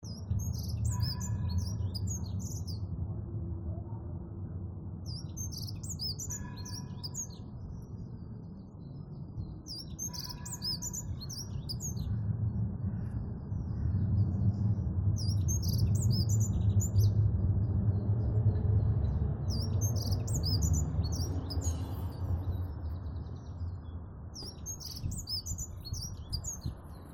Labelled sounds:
Dunnock (Prunella modularis)
- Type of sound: song
- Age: adult
- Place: Ukkel, Flemish Brabant, Brussels Hoofdstedelijk Gewest, Belgium
- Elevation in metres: 8
- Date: 2020-04-05 11:30